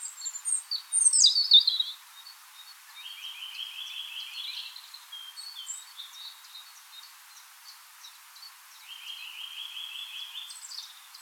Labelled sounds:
European Robin (Erithacus rubecula)
- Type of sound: song